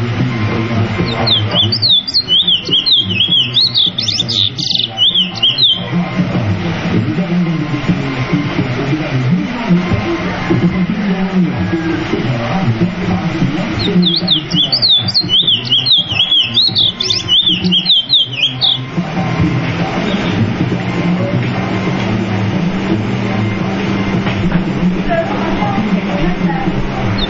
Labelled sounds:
Chestnut-bellied Seed Finch (Sporophila angolensis)
- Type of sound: song